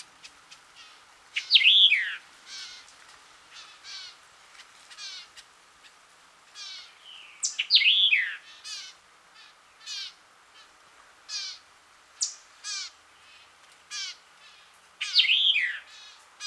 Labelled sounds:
White-eyed Vireo (Vireo griseus)